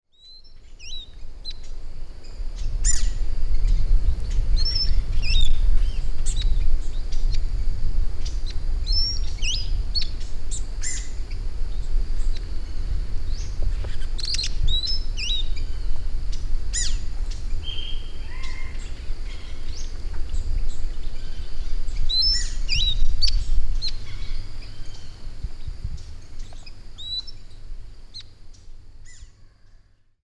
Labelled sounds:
Black-throated Grosbeak (Saltator fuliginosus)
- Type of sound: call
- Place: APA Capivari Monos, São Paulo, SP, Brazil
- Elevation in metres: 700
- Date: 2010-06-08 08:30